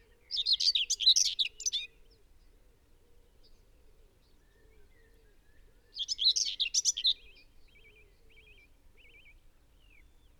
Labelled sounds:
Common Whitethroat (Curruca communis)
- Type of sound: song